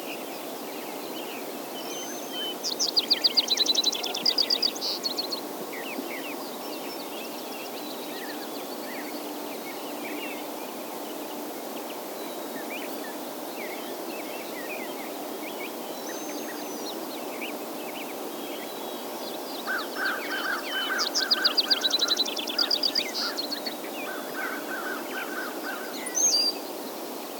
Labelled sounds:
Vesper Sparrow (Pooecetes gramineus)
- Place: Grey Cloud Dunes SNA (near Cottage Grove), Washington County, Minnesota, United States
- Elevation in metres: 240
- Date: 2023-05-21 05:30